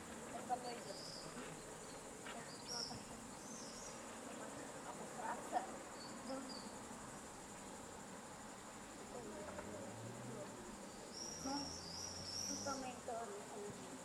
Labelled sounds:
Common Swift (Apus apus)
- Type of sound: call